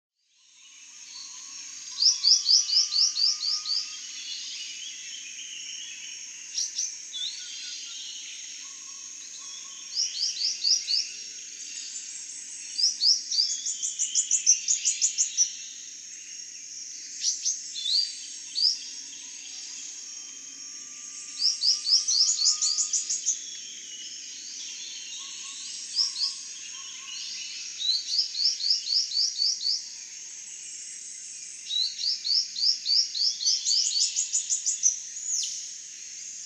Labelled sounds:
Olive-backed Sunbird (Cinnyris jugularis)
- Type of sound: song
- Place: Rainforest Discovery Center, Sepilok, Sabah, Borneo, Malaysia
- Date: 2017-02-10 08:00